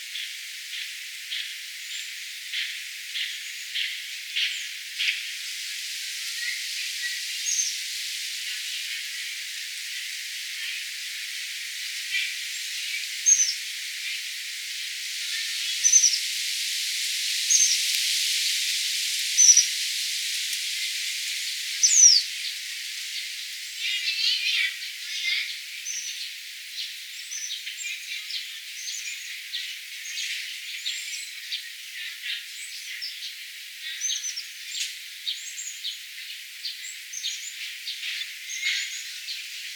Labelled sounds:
European Crested Tit (Lophophanes cristatus)